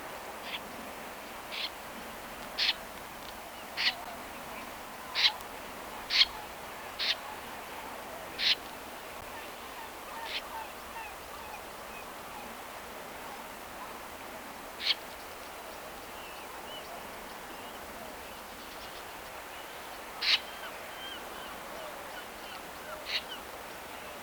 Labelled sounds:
Common Snipe (Gallinago gallinago)
- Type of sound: flight call
- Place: Armorique Natural Regional Park (near Ouessant), Finistère, Bretagne, France
- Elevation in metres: 30
- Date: 2021-11-11 08:00